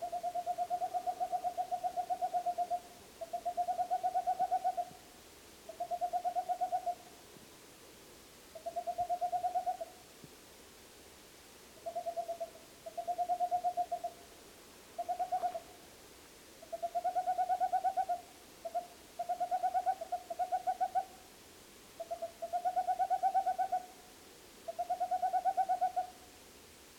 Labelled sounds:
Boreal Owl (Aegolius funereus)
- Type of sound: song